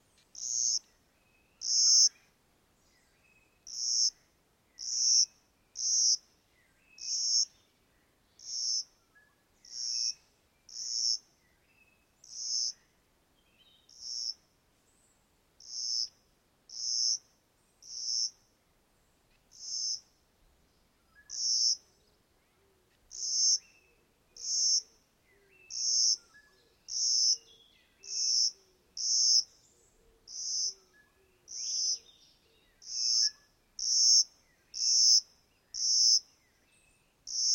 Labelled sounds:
Baikal Bush Warbler (Locustella davidi)
- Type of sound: song
- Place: Beijing, Beijing Shi, China
- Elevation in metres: 800
- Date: 1988-05-31 07:00